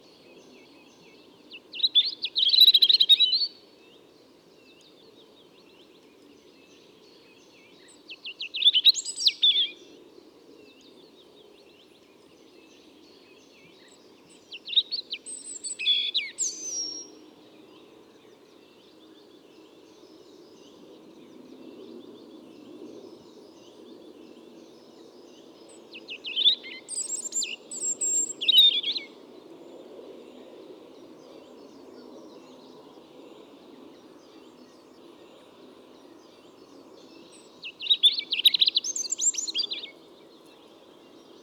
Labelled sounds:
European Robin (Erithacus rubecula)
- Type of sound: song
- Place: Kurmenes pagasts, Latvia
- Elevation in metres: 50
- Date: 2007-05-06 07:50